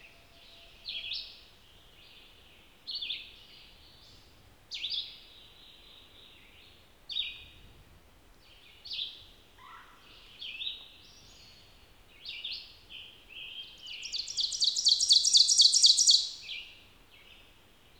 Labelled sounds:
Ovenbird (Seiurus aurocapilla)
- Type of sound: song